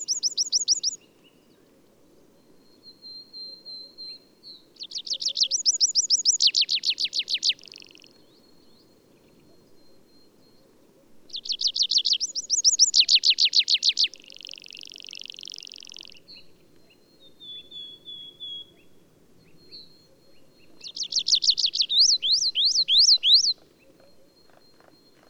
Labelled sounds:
Tree Pipit (Anthus trivialis)
- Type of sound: song